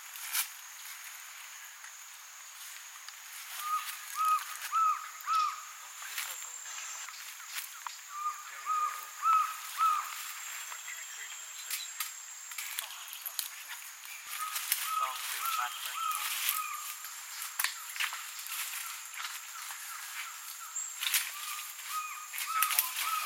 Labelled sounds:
Black-throated Trogon (Trogon rufus)
- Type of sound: call
- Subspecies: rufus
- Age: adult
- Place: Potaro-Siparuni, Guyana
- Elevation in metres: 90
- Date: 2020-01-24 10:30
- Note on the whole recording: Natural calls from two (or more?) individuals at top of forest canopy: one nearby and 1 (or more?) further away